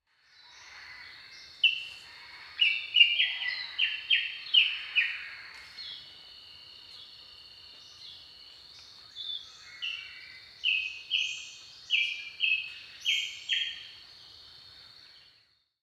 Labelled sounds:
Cryptic Honeyeater (Microptilotis imitatrix)
- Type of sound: song
- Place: Wooroonooran, Tablelands Regional, Queensland, Australia
- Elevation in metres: 750
- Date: 2018-08-26 17:00